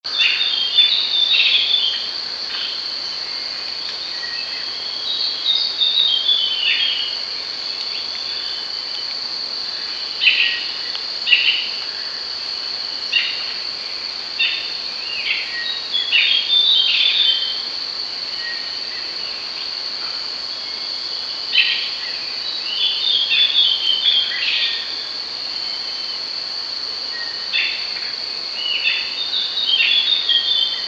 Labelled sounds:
Sharpe's Akalat (Sheppardia sharpei)
- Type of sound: song
- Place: Nyumbanitu, Udzungwa Mts, Iringa Region, Tanzania
- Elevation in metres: 1720
- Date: 1992-03-21 06:26